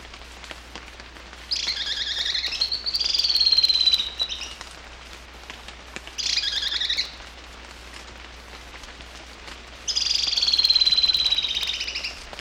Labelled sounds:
Rufous-breasted Leaftosser (Sclerurus scansor)
- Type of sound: song